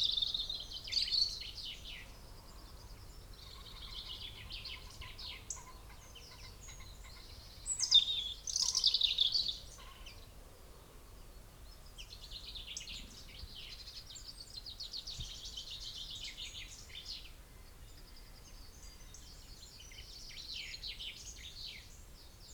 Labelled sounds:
European Robin (Erithacus rubecula)
- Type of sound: song